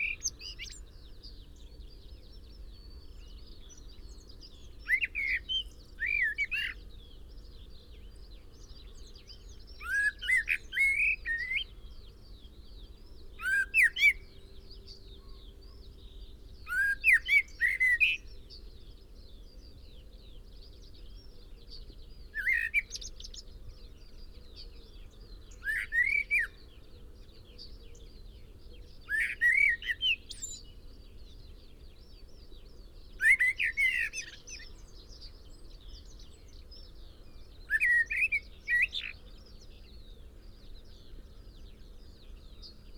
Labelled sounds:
Common Blackbird (Turdus merula)
- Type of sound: song